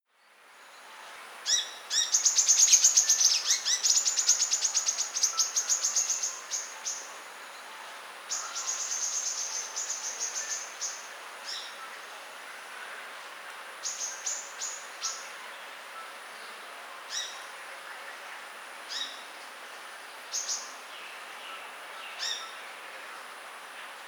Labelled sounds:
Brown-throated Sunbird (Anthreptes malacensis)
- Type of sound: call
- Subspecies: malacensis
- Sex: female
- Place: Nai Yang Beach National Park, Thailand
- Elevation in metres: 10
- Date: 2021-10-13 17:00